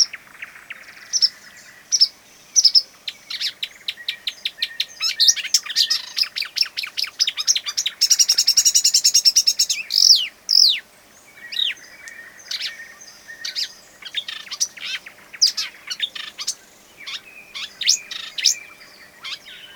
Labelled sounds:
Marsh Warbler (Acrocephalus palustris)
- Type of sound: song